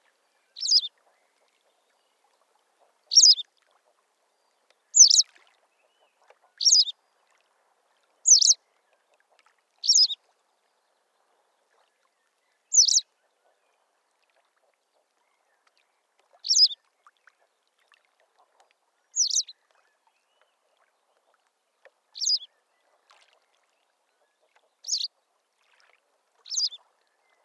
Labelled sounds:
White Wagtail (Motacilla alba)
- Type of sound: call
- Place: Brissund, Gotland, Sweden
- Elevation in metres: 0
- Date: 2015-05-26 05:01